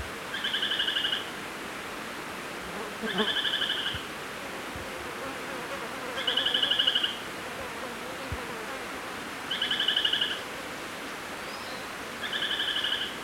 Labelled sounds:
Spillmann's Tapaculo (Scytalopus spillmanni)
- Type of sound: scold